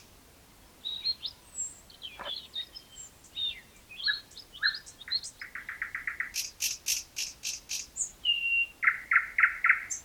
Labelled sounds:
Thrush Nightingale (Luscinia luscinia)
- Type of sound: song